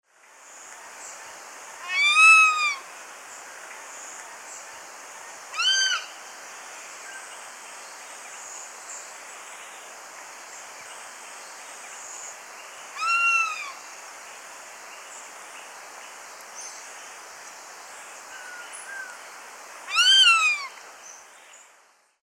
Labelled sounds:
Black-and-chestnut Eagle (Spizaetus isidori)
- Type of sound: call
- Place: Pichincha: Tandayapa ridge 3 km SSW Tandayapa, Ecuador
- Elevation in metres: 2200